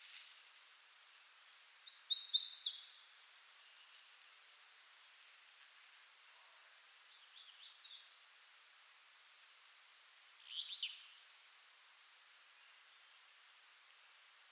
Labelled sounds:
Magnolia Warbler (Setophaga magnolia)
- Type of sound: song